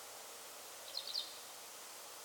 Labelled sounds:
Eurasian Skylark (Alauda arvensis)
- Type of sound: nocturnal flight call
- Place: Hov, Uppsala, Uppsala län, Sweden
- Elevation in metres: 30
- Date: 2022-03-16 00:30